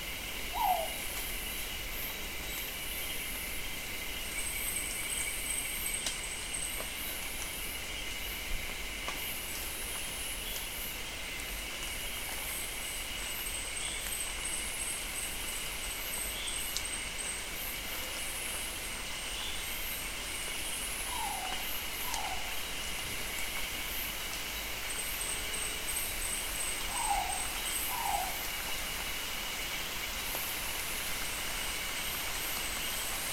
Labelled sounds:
Papuan Boobook (Ninox theomacha)
- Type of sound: song